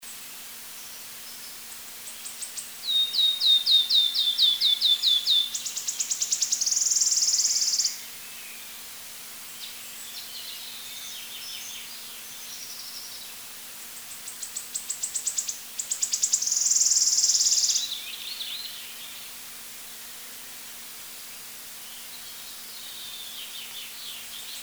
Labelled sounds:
Wood Warbler (Phylloscopus sibilatrix)
- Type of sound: alternate song and song
- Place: Hallands Väderö, Sweden
- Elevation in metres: 12
- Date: 2016-05-18 13:40
- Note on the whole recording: Beech forest within 7 m of the ground